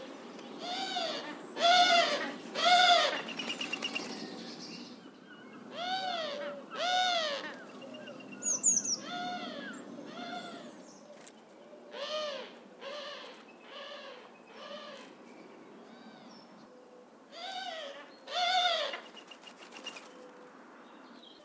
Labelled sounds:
Eurasian Collared Dove (Streptopelia decaocto)
- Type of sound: flight call
- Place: Basildon District (near Billericay), Essex, England, United Kingdom
- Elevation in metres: 90
- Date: 2016-02-27 07:30
- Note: Collared dove flight call. Often made when coming in to land